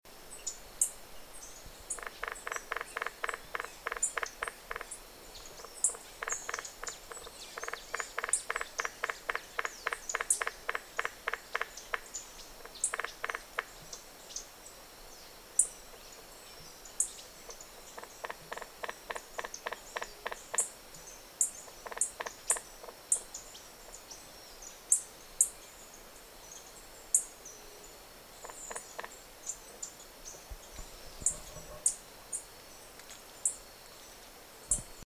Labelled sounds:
Mottled Piculet (Picumnus nebulosus)
- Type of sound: call
- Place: Caratuva, Parque Nacional das Araucárias, Ponte Serrada, Santa Catarina, Brazil
- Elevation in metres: 990
- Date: 2009-05-26